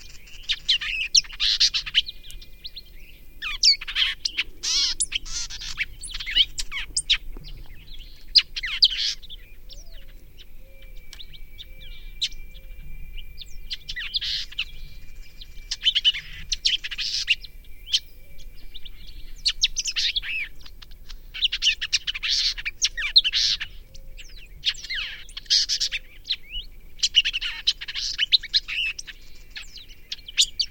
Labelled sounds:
White-eyed Vireo (Vireo griseus)
- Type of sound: song